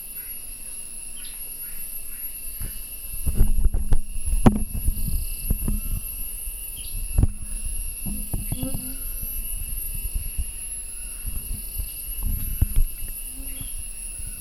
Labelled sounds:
Philippine Leaf Warbler (Phylloscopus olivaceus)
- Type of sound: call
- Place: Bunawan (near Rosario), Agusan del Sur, Caraga, Philippines
- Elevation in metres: 170
- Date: 2019-03-21 16:27